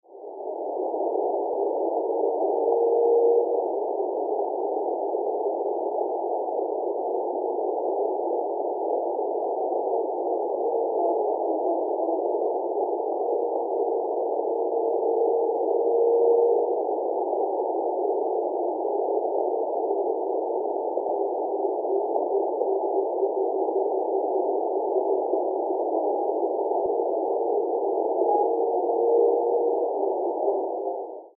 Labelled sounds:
Buff-spotted Flufftail (Sarothrura elegans)
- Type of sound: song
- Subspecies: elegans
- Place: Gwassi Hills, Kenya
- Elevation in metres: 2100
- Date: 2015-10-28 10:30
- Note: Soft and difficult to hear. Bird calls three times with unmistakable fog-horn note. Heavily filtered